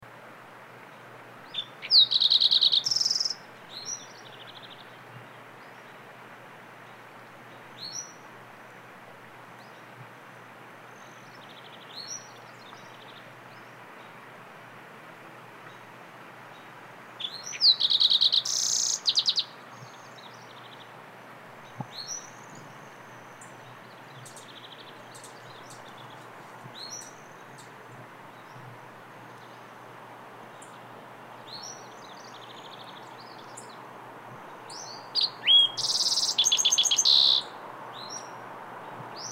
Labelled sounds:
Green-tailed Towhee (Pipilo chlorurus)
- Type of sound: song
- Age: adult
- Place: Twin Spruce Rd area, Jefferson County, Colorado, United States
- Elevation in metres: 2400
- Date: 2018-06-01 07:25